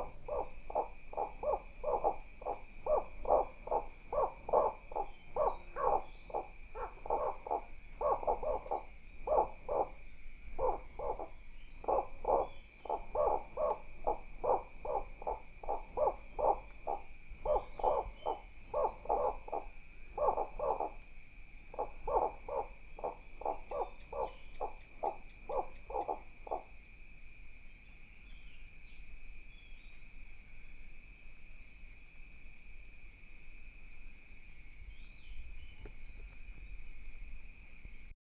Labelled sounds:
Rote Boobook (Ninox rotiensis)
- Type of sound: song